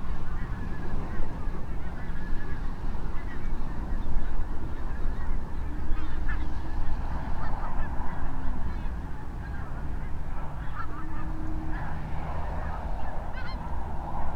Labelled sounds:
Pink-footed Goose (Anser brachyrhynchus)